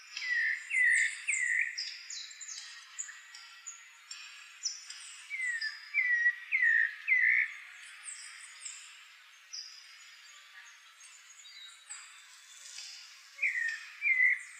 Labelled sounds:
Pale-breasted Thrush (Turdus leucomelas)